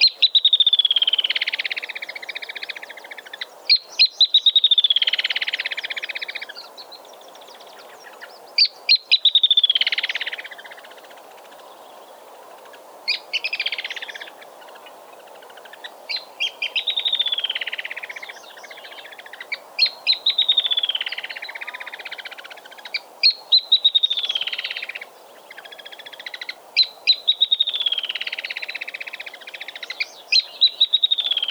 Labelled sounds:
Creamy-crested Spinetail (Cranioleuca albicapilla)
- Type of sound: song